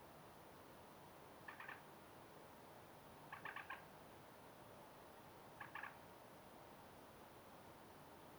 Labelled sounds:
Common Quail (Coturnix coturnix)
- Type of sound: nocturnal flight call
- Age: adult
- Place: Poznań, Poznań, Wielkopolskie, Poland
- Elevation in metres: 80
- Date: 2023-05-03 01:30